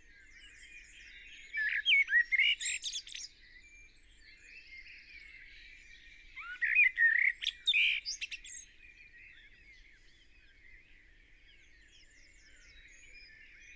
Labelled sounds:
Common Blackbird (Turdus merula)
- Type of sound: song